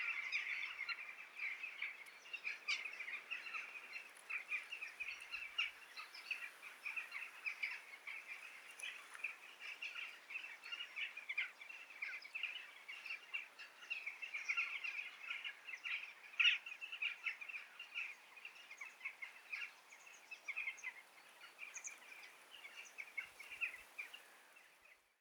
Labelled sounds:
Western Jackdaw (Coloeus monedula)
- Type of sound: call